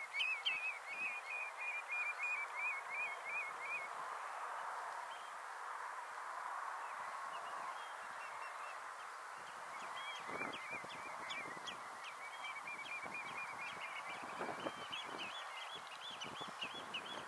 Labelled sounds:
Common Redshank (Tringa totanus)